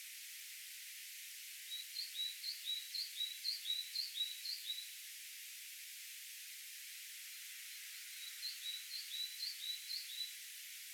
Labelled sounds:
Coal Tit (Periparus ater)
- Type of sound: song